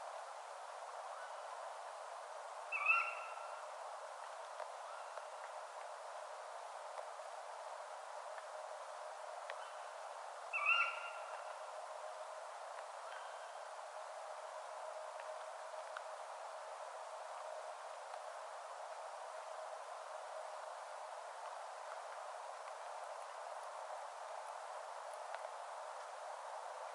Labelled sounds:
Tawny Owl (Strix aluco)
- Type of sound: call